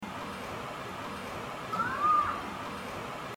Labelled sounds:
Andean Potoo (Nyctibius maculosus)
- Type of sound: song
- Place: Guasca, Cundinamarca, Colombia
- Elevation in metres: 2900
- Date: 2015-11-15 05:00